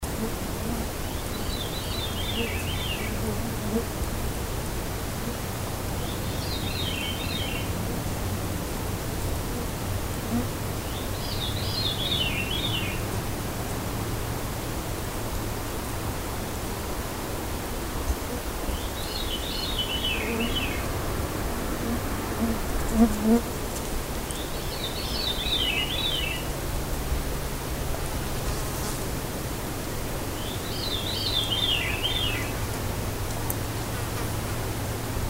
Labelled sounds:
Veery (Catharus fuscescens)
- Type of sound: song
- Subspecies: fuscescens
- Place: Cherohala Skyway, Huckleberry Knob, Nantahala National Forest, North Carolina, United States
- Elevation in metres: 1650
- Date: 2011-05-29
- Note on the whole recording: Singing from stunted deciduous forest that was quite open, again cut out a bit with the cars passing. Too close to the trailhead